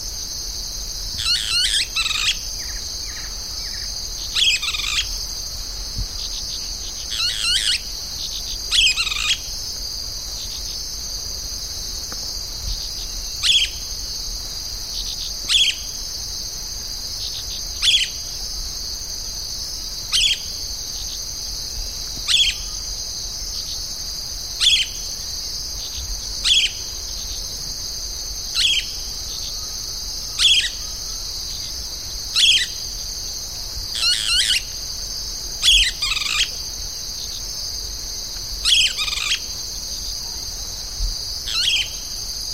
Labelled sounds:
Boat-billed Flycatcher (Megarynchus pitangua)
- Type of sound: song